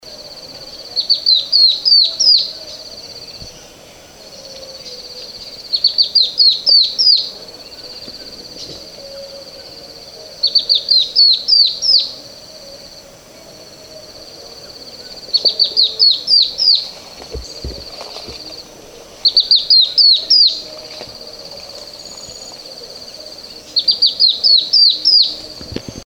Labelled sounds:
Black-throated Antbird (Myrmophylax atrothorax)
- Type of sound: song
- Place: Bosque Chagra I / Comunidad Guacamayo - Araracuara ; Solano, Caqueta, Colombia
- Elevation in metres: 130
- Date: 2022-02-15 06:30